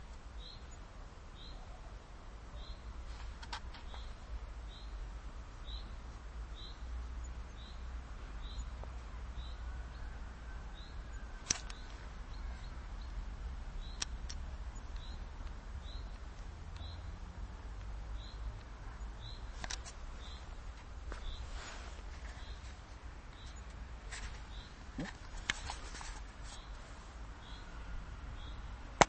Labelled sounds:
Common Chaffinch (Fringilla coelebs)
- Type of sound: call
- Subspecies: coelebs
- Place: Gmina Kęty (near Kęty), Powiat oświęcimski, Małopolskie, Poland
- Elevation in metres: 280
- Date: 2021-04-24 14:33